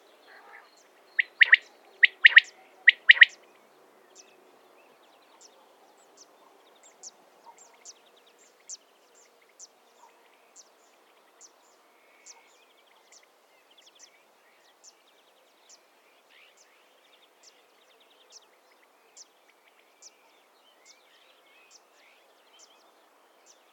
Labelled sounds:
Common Quail (Coturnix coturnix)
- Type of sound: song
- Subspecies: coturnix
- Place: Olhos de Água (near Albufeira), Albufeira, Faro, Portugal
- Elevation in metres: 10
- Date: 2021-03-27 13:13
- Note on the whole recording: Other Common Quails calling back. Slight noise of traffic and calls of rooster in the background. Wing beats at the end of the recording as the bird took off in flight